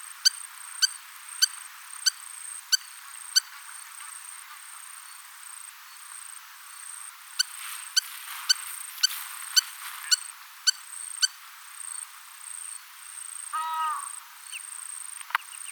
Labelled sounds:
Spur-winged Lapwing (Vanellus spinosus)
- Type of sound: call